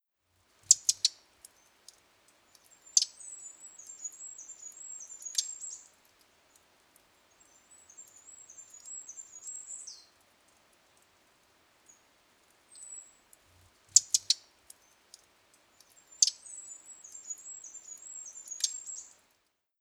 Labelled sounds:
Eurasian Wren (Troglodytes troglodytes)
- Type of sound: call
- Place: Hyngelsböle, Nordmaling Municipality, Västerbottens län, Sweden
- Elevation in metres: 60
- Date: 2021-04-13 06:00